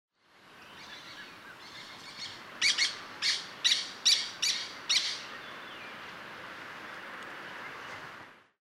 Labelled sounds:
Brown-hooded Kingfisher (Halcyon albiventris)